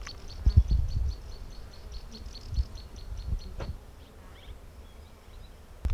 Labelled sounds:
Karoo Prinia (Prinia maculosa)
- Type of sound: call
- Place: Holhoek, Paul Roux, Free State, South Africa
- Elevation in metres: 1700
- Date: 2023-11-16 16:30